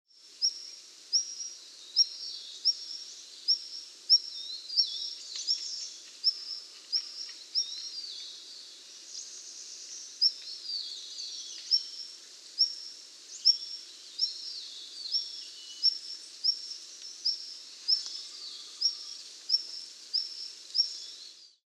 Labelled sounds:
Rufous-gorgeted Flycatcher (Ficedula strophiata)
- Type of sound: call
- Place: Upper Mandala road, Arrunachal Pradesh, India
- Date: 2018-04-05 09:00